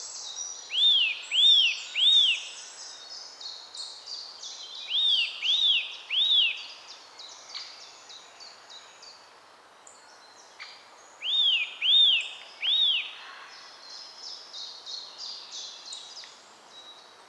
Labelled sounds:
Eurasian Nuthatch (Sitta europaea)
- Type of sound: song
- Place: Deichvorland Rheinbogen Flittard, Germany
- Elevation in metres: 40
- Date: 2024-03-31 09:12